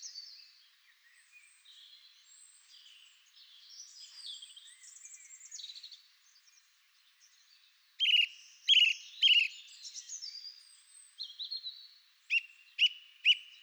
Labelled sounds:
Song Thrush (Turdus philomelos)
- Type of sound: dawn song